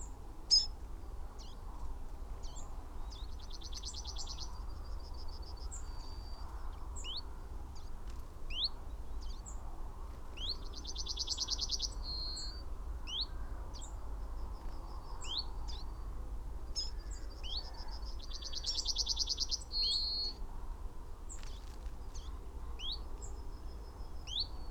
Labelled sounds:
Common Chiffchaff (Phylloscopus collybita)